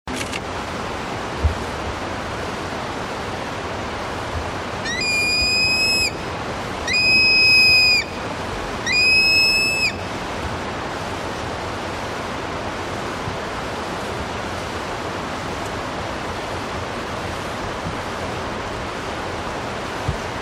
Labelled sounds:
Black-and-chestnut Eagle (Spizaetus isidori)
- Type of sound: call
- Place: Pilcopata, Manu Road, Cusco, Peru
- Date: 2000-06-12 9:18